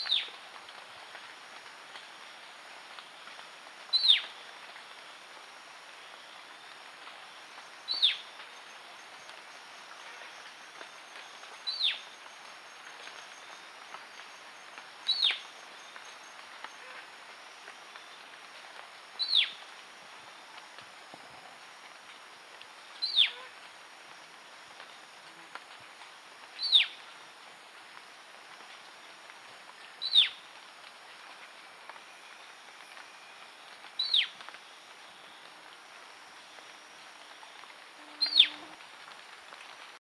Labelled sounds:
Dot-winged Antwren (Microrhopias quixensis)
- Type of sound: call